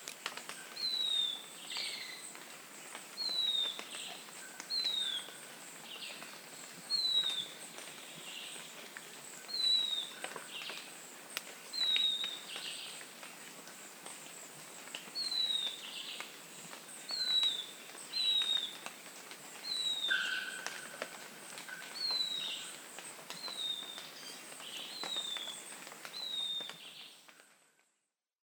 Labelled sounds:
Unicolored Antwren (Myrmotherula unicolor)
- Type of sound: song